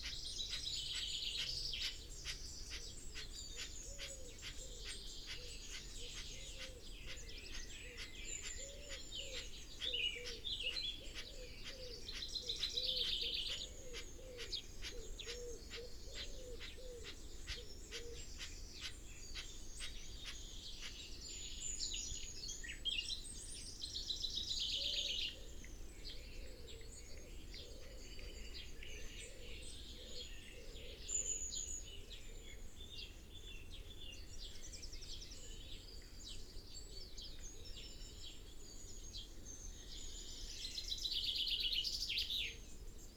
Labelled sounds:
Red-legged Partridge (Alectoris rufa)
- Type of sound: call